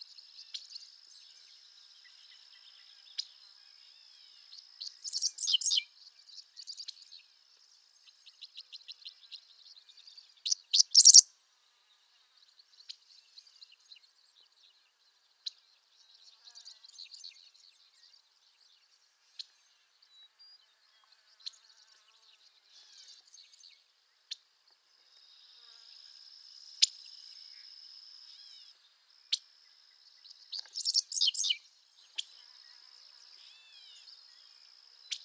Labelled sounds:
Dickcissel (Spiza americana)